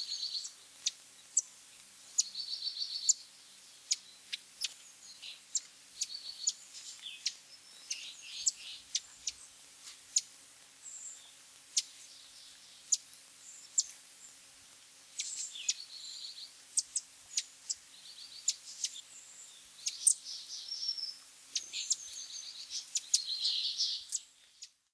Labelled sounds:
Black-throated Bushtit (Aegithalos concinnus)
- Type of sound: call